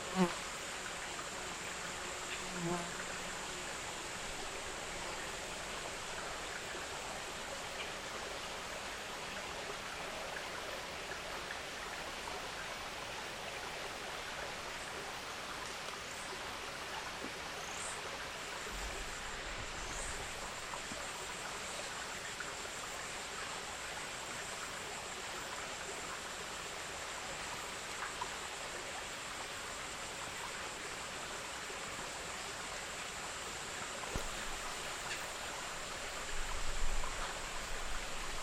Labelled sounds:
Colombian Mountain Grackle (Macroagelaius subalaris)